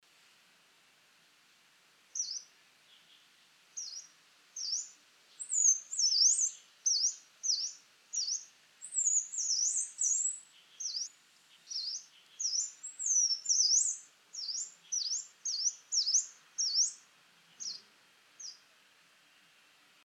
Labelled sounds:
Yellow-browed Warbler (Phylloscopus inornatus)
- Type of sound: call, song
- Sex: male
- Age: adult
- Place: Yingzhou Park (North Gate) (near Shanghai), Shang Hai Shi, China
- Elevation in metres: 0
- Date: 2014-04-29 06:43